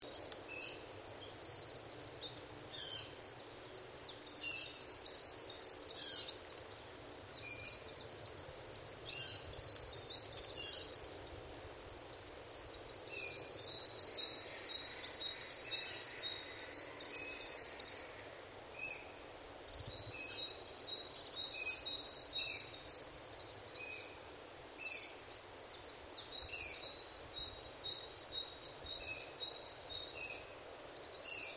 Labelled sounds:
Eurasian Bullfinch (Pyrrhula pyrrhula)
- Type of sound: call
- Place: La Teste-de-Buch, Gironde, Aquitaine, France
- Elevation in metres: 20
- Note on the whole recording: Cri provenant du bord du lac (berges inondées, composé de pins, roseaux, ...) et plutôt du sol